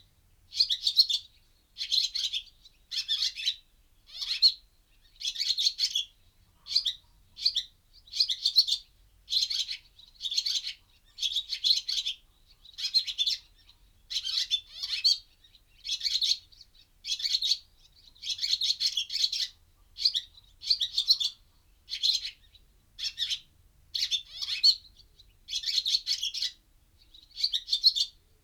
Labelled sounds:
Barn Swallow (Hirundo rustica)
- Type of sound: song